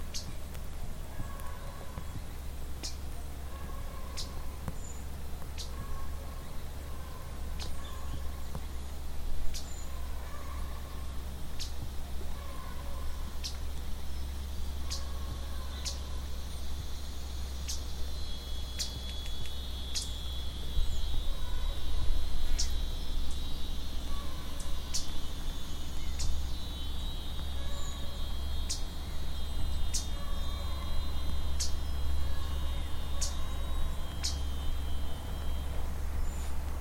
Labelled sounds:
Buff-throated Warbling Finch (Microspingus lateralis)
- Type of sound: call
- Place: Itatiaia National Park. Agulhas Negras road, Brazil
- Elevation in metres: 2100
- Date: 2019-03-27 08:45